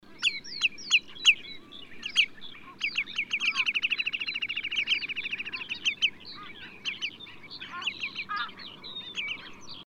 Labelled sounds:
Common Redshank (Tringa totanus)
- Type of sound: call
- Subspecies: ussuriensis
- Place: Terkhiin Tsagaan Nuur, Mongolia
- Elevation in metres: 2100
- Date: 2013-06-09 08:20